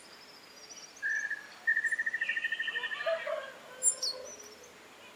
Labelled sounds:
Small-billed Tinamou (Crypturellus parvirostris)
- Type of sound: call
- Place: Cristianópolis, Fazenda Marco Polo - Goiás, Brazil
- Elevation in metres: 800
- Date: 2022-07-09 6:30